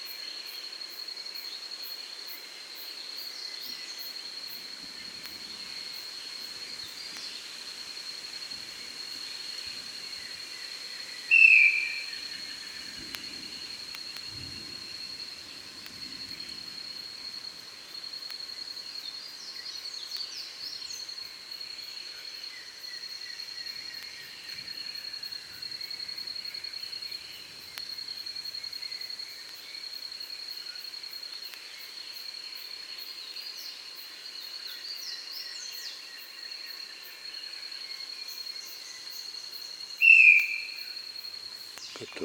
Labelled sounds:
Brown Tinamou (Crypturellus obsoletus)
- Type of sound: call